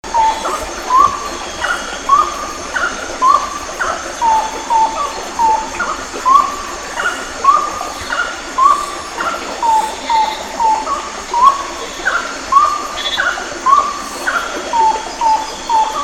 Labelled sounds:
Grey-cowled Wood Rail (Aramides cajaneus)
- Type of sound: song
- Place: Rio Branco, Acre, Brazil
- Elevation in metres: 170
- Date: 2013-10-10 19:00